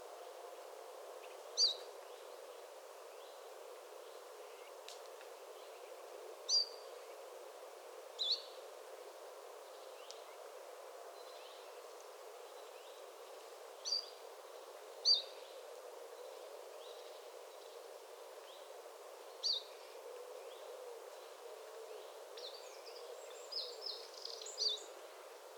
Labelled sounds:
Common Chiffchaff (Phylloscopus collybita)
- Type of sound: call
- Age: juvenile
- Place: Dienné, Vienne, Nouvelle-Aquitaine, France
- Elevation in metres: 150
- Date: 2015-08-19 08:00
- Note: 1st year bird calling, various calls "swiè " / "pee-wee"